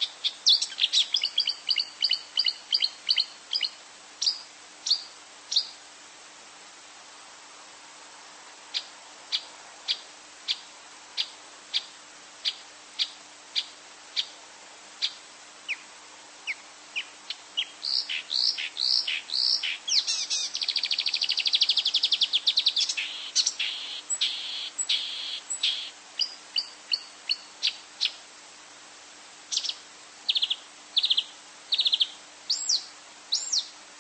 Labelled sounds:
Marsh Warbler (Acrocephalus palustris)
- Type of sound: song